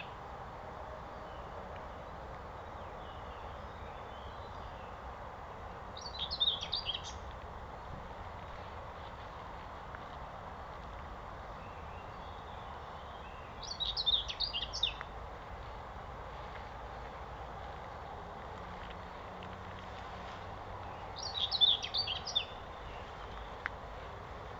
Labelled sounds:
Common Whitethroat (Curruca communis)
- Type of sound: song